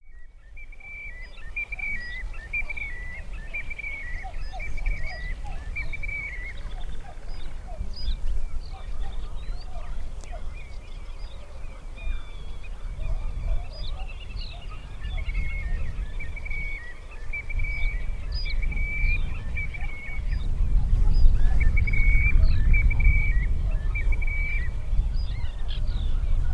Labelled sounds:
Terek Sandpiper (Xenus cinereus)
- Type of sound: song
- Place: Gomel Region, Turov, Belarus
- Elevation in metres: 120
- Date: 2014-05-11 20:00
- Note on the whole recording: Bird calling on edge of river